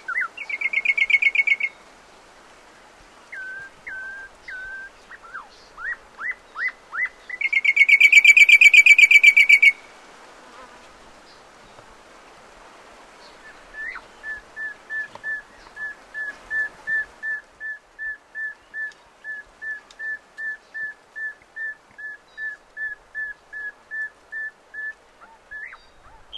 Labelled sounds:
White-browed Robin-Chat (Cossypha heuglini)
- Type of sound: song